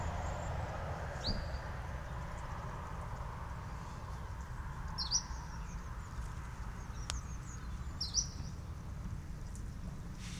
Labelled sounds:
Hume's Leaf Warbler (Phylloscopus humei)
- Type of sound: call
- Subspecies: humei
- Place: Ribadeo, Spain
- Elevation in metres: 0
- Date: 2012-01-21
- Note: Vagrant in Spain. 3rd record